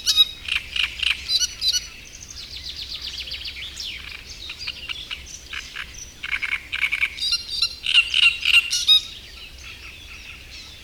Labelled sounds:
Marsh Frog (Pelophylax ridibundus)
- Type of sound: advertisement call